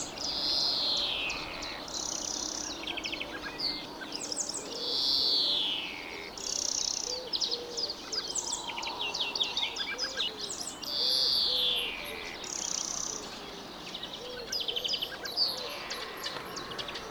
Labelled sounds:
European Greenfinch (Chloris chloris)
- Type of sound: song
- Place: Gedser, Danmarksgade, Denmark
- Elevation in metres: 8
- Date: 2017-05-21 05:52
- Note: Beautiful long drawn-out 'snarl-call' both at beginning and end of each phrase